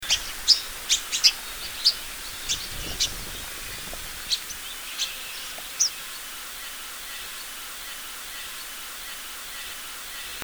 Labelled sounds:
Whyte's Double-collared Sunbird (Cinnyris whytei)
- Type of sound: flight call
- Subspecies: whytei
- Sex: male
- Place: Camp-ranger post near border, Nyika NP, Zambia
- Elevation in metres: 2200
- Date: 2015-12-01 09:35